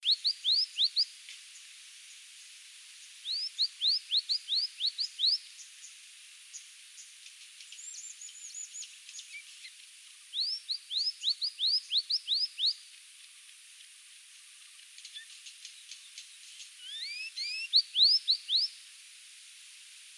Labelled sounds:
Scarlet Minivet (Pericrocotus speciosus)
- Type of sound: call
- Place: Kaeng Krachan National Park, Ban Krang, KM 15-18, Phetchaburi, Thailand
- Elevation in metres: 320
- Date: 2015-02-01 11:00